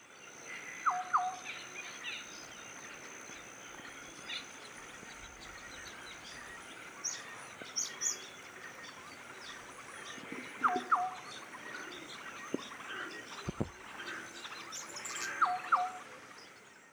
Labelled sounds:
Tropical Boubou (Laniarius major)
- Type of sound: song
- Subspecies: major
- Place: Réserve de la Rusizi, Burundi
- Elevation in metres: 800
- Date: 2020-02-02 11:00